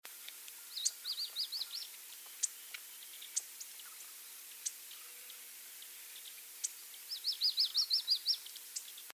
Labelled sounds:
Masked Gnatcatcher (Polioptila dumicola)
- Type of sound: song
- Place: Estancia Perforacion, Santa Cruz dept., Bolivia
- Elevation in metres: 480
- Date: 2001-09-27 08:30
- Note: Natural song from an unseen bird in chaco vegetation